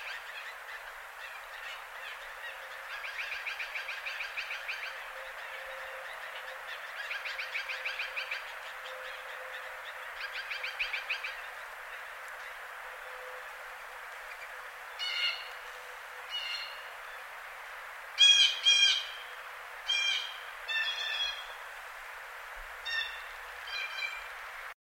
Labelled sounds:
Blue Jay (Cyanocitta cristata)
- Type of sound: call